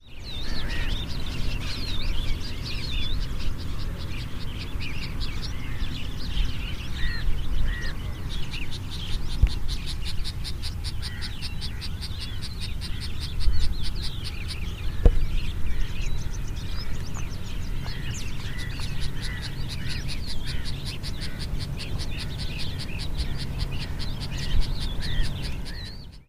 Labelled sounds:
Red-tailed Shrike (Lanius phoenicuroides)
- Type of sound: call
- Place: Diba Al Fujairah, Fujairah, United Arab Emirates
- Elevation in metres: 10
- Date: 2014-09-20 08:30
- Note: One bird on irrigation tap head in field giving scolding call